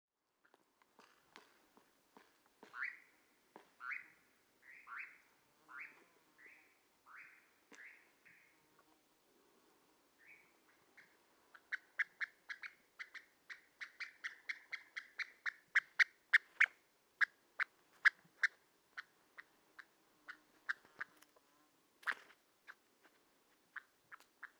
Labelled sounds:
European Nightjar (Caprimulgus europaeus)
- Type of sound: alarm call, call, song
- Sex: male
- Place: Mohemmet, Skallhult, Brevik Västergötland, Sweden
- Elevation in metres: 200
- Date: 2017-07-10 22:27